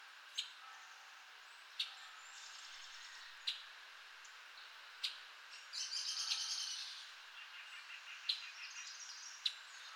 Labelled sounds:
Hepatic Tanager (Piranga hepatica)
- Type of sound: call
- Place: Magdalena Contreras (near Ciudad de México), Ciudad de México, Mexico
- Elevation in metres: 2600
- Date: 2023-02-09 08:03